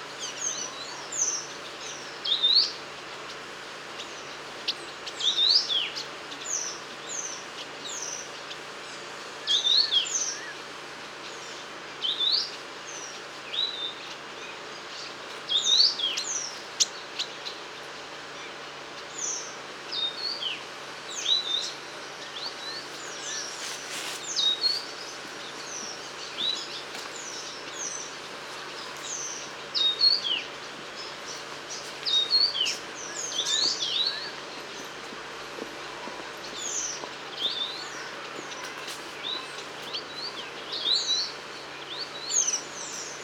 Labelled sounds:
Taiwan Yuhina (Yuhina brunneiceps)